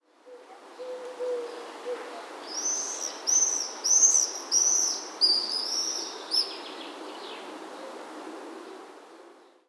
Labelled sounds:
Common Swift (Apus apus)
- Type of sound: flight call
- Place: Tychy Filaretów (near Tychy), Tychy, śląskie, Poland
- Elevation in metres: 260
- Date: 2019-06-17 13:15